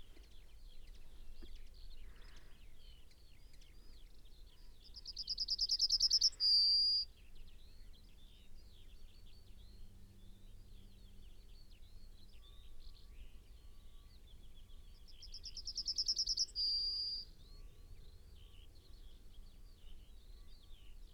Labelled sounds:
Yellowhammer (Emberiza citrinella)
- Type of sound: song